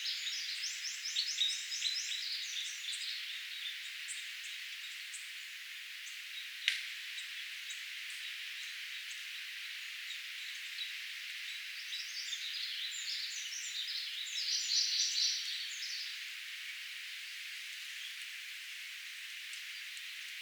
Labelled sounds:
Olive-backed Pipit (Anthus hodgsoni)
- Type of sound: song